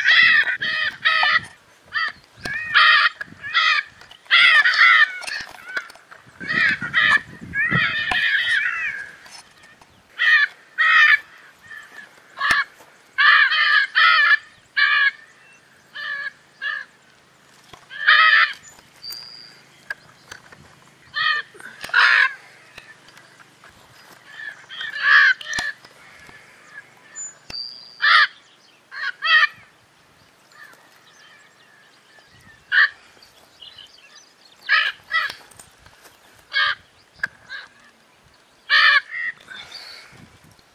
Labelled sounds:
Lear's Macaw (Anodorhynchus leari)